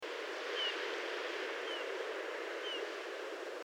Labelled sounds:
Eurasian Bullfinch (Pyrrhula pyrrhula)
- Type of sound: call
- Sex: female
- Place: island Schiermonnikoog, Netherlands
- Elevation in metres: 0
- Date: 2010-10-29 10:48
- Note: Typical and most often heard call